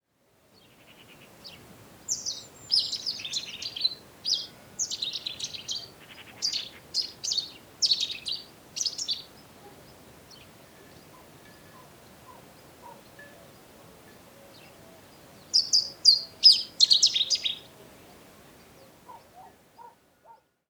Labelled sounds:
Cetti's Warbler (Cettia cetti)
- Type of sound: song
- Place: Junqueira--Sapal da Moita, Castro Marim, Faro, Portugal
- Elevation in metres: 0
- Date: 2022-09-11 08:09